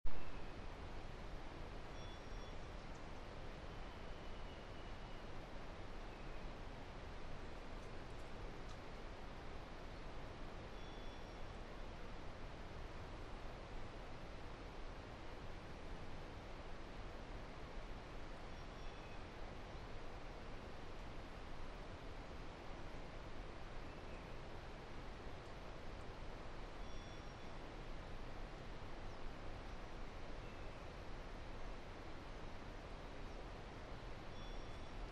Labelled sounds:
White-eared Solitaire (Entomodestes leucotis)
- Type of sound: call, song
- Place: Satipo, Satipo, Junín, Peru
- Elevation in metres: 1100
- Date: 2016-08-03 11:30
- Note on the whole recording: Very distant